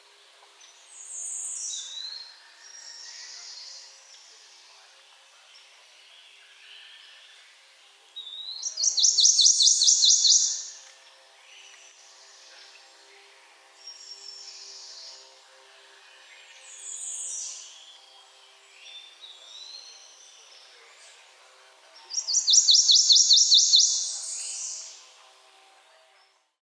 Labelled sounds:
Prothonotary Warbler (Protonotaria citrea)
- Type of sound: song